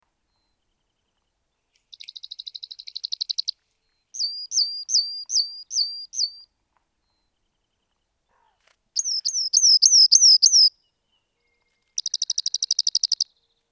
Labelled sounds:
Rock Wren (Salpinctes obsoletus)
- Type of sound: song
- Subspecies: obsoletus
- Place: Cherokee Creek, at the Little Snake River, Moffat Co., Colorado, United States
- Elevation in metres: 1870
- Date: 2012-05-12 06:50
- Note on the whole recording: natural vocalization from a bird singing at the lower edge of a rocky slope